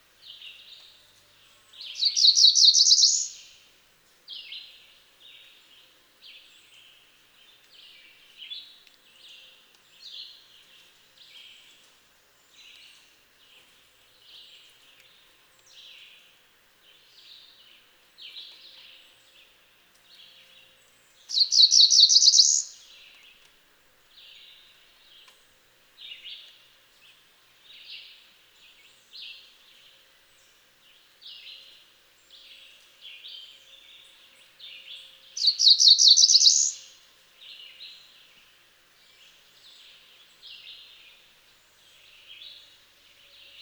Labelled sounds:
Cerulean Warbler (Setophaga cerulea)
- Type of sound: song